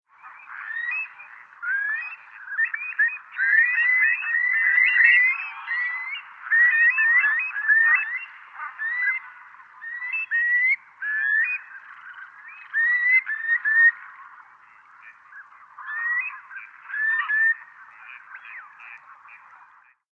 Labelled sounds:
Eurasian Curlew (Numenius arquata)